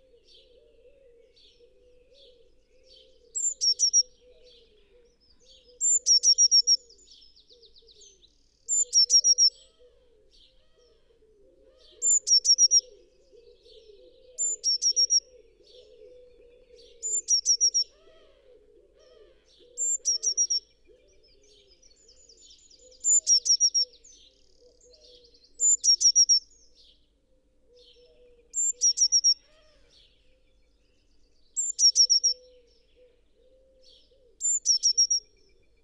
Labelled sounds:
Eurasian Blue Tit (Cyanistes caeruleus)
- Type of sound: song